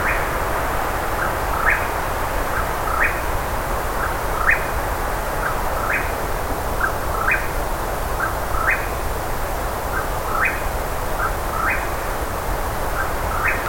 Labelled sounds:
Mexican Whip-poor-will (Antrostomus arizonae)
- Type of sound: song